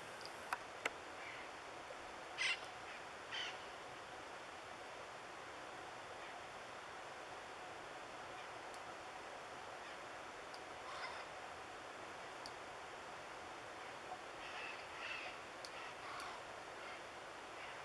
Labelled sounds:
Yellow-eared Parrot (Ognorhynchus icterotis)
- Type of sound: song